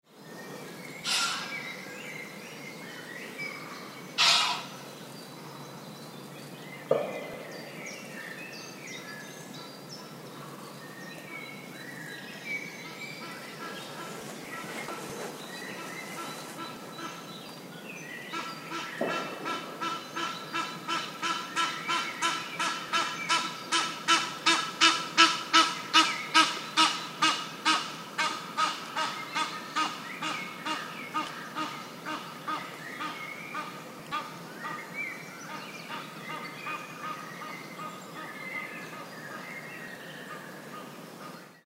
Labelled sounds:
Egyptian Goose (Alopochen aegyptiaca)
- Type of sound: call
- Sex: female, male
- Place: Hazelaan, Wassenaar, ZH, Netherlands
- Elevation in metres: 2
- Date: 2011-04-09 07:05
- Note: Male flying over,at a distance followed bij female. [52.135, 4.376]